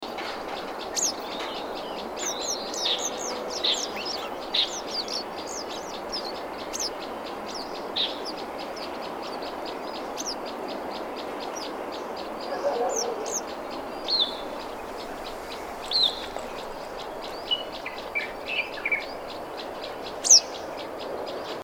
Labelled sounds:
Eastern Yellow Wagtail (Motacilla tschutschensis)
- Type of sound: call
- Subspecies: taivana
- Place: Hong Kong, North District, New Territories, China
- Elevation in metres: 5
- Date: 2013-11-09 08:23